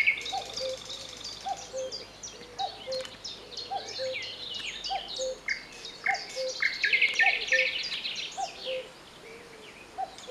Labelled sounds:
Common Cuckoo (Cuculus canorus)
- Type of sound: song